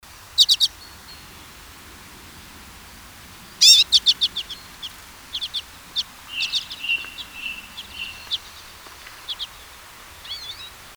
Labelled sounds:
Lesser Redpoll (Acanthis cabaret)
- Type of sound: call, flight call
- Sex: female, male
- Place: Karkonosze National Park (near Szklarska Poreba), jeleniogórski, Dolnoslaskie, Poland
- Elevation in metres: 1200
- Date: 2013-05-04 9:30
- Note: Pair taking off from the potential nesting tree